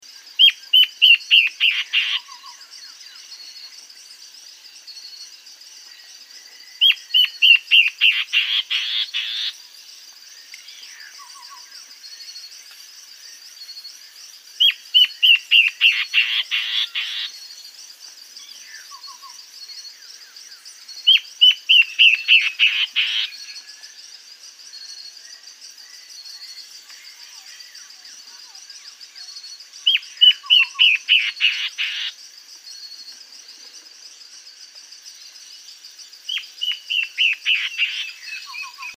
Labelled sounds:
Yellow-breasted Warbling Antbird (Hypocnemis subflava)
- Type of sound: song
- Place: Oceania, Madre de Dios, Peru
- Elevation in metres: 250
- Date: 2009-10-29 07:00